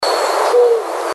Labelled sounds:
Long-eared Owl (Asio otus)
- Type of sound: song
- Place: Augsburg, Siebentischwald, Siebenbrunner Quellflur (north), Germany
- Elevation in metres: 500
- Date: 2012-03-01
- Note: in mixed forest -- sound was trapped --- belongs very probably to XC291376